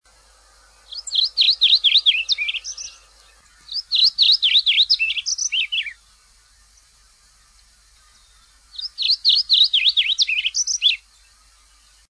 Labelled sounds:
Southern Yellowthroat (Geothlypis velata)
- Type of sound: song
- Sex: male
- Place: Las Lajas, Catamarca, Argentina
- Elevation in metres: 1200
- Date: 2005-11-20 06:30
- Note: Songs of a male perched low in grass and weeds